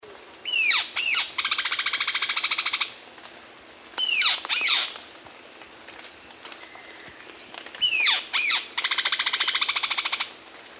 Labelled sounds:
East Amazonian Fire-eye (Pyriglena leuconota)
- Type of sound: alarm call, call
- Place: Estação Ecológica de Murici, Murici, Alagoas, Brazil
- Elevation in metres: 540
- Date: 2007-04-18 7:10